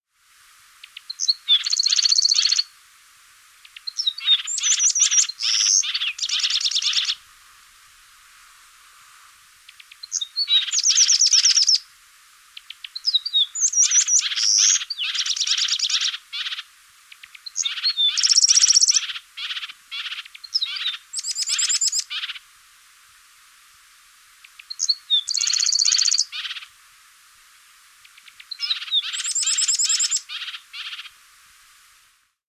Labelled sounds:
Grass Wren (Cistothorus platensis)
- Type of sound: song
- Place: Bosque Unchog, Huánuco, Peru
- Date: 2008-07-29 07:30
- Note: ID certainty 100%. (Archiv. tape 533 side A track 105 seq. A)